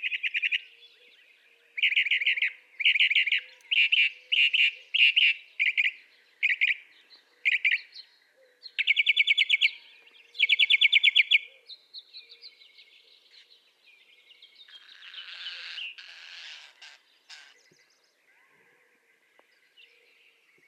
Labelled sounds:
Northern Mockingbird (Mimus polyglottos)